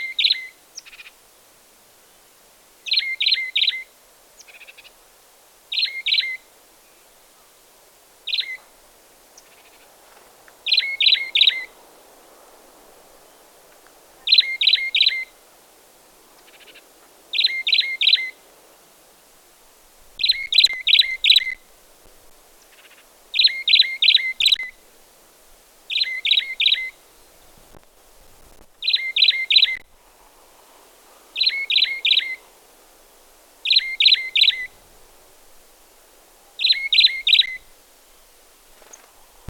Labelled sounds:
Juniper Titmouse (Baeolophus ridgwayi)
- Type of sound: song